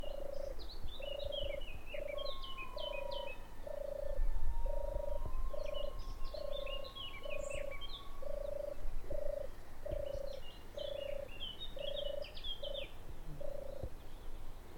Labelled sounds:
European Turtle Dove (Streptopelia turtur)
- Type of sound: song
- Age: adult
- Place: Arrondissement de Rochefort (near Saint-Denis-d'Oléron), Charente-Maritime, Nouvelle-Aquitaine, France
- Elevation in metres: 0
- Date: 2022-07-01 09:00